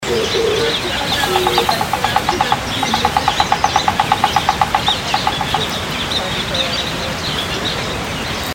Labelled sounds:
Speckled Piculet (Picumnus innominatus)
- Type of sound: drumming
- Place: Punakha, Punakha, Bhutan
- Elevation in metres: 1300
- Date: 2019-02-21 07:00